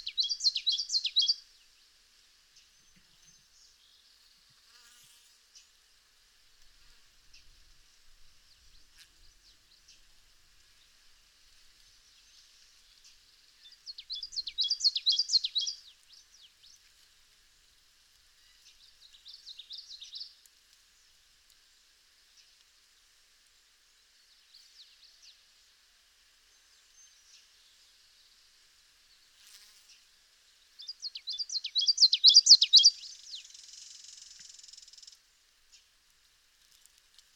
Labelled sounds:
Common Yellowthroat (Geothlypis trichas)
- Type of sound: song